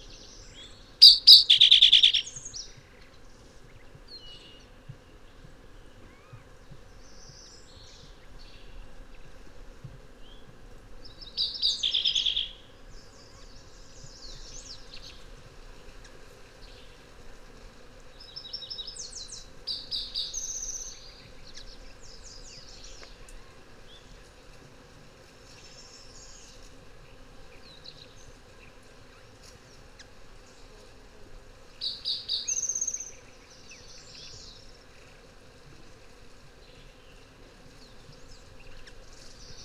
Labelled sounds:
Spotted Towhee (Pipilo maculatus)